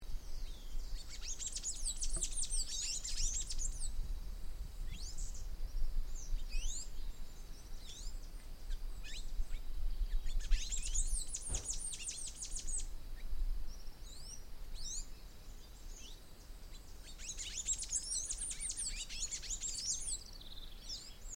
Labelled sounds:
Palm Tanager (Thraupis palmarum)
- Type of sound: song
- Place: Nor Yungas, La Paz Department, Bolivia
- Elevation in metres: 1296
- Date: 2011-11-05 16:45